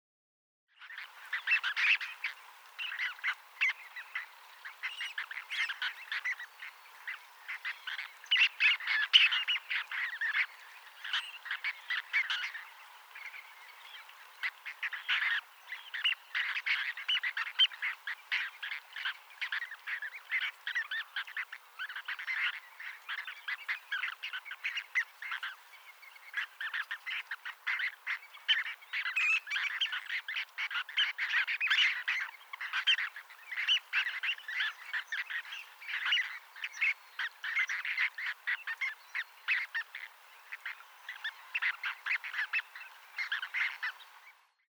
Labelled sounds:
Dunlin (Calidris alpina)
- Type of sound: call
- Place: Black Point Wildlife Drive, Merritt Island NWR, Florida, United States
- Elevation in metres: 0
- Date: 2013-12-17 09:00
- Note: about fifty feeding nearby birds and more further, in shallow water